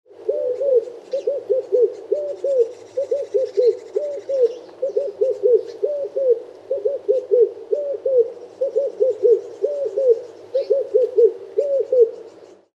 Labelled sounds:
Red-eyed Dove (Streptopelia semitorquata)
- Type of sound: song
- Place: Nylsvley Nature Reserve, Limpopo, South Africa
- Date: 2013-02-02 16:00